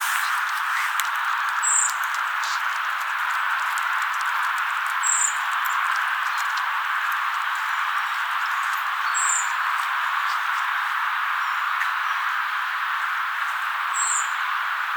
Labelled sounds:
Eurasian Treecreeper (Certhia familiaris)
- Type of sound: call
- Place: Castricum, Castricum, Noord-Holland, Netherlands
- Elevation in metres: 0
- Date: 2016-01-03 13:00